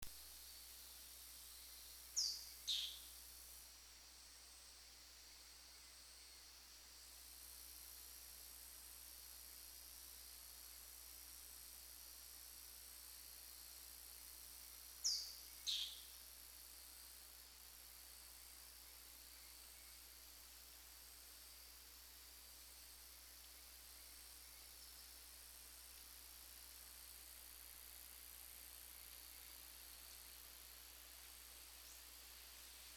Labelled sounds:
Red-headed Manakin (Ceratopipra rubrocapilla)
- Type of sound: song
- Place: Reserva Capitão - Itacaré - Bahia, Brazil
- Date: 2009-02-15 14:30